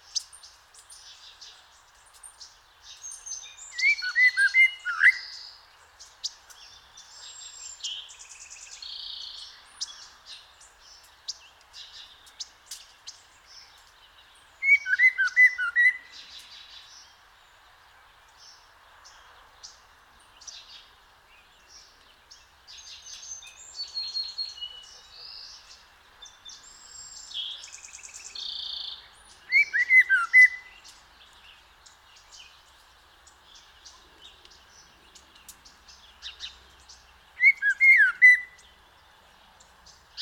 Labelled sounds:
Blue Mockingbird (Melanotis caerulescens)
- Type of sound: song